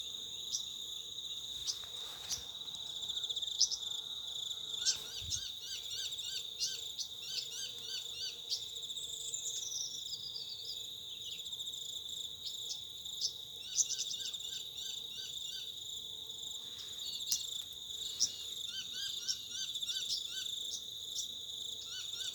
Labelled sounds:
Tawny Grassbird (Cincloramphus timoriensis)
- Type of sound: song
- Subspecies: alisteri
- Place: Berry, City of Shoalhaven, New South Wales, Australia
- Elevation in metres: 20
- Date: 2023-03-12 06:57